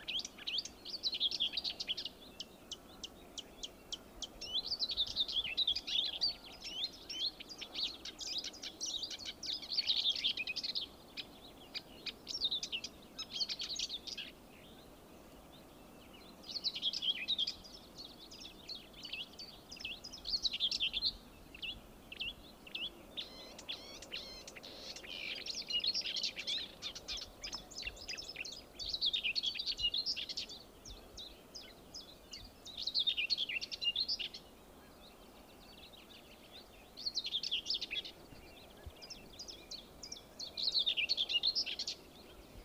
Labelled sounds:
Marsh Warbler (Acrocephalus palustris)
- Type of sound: song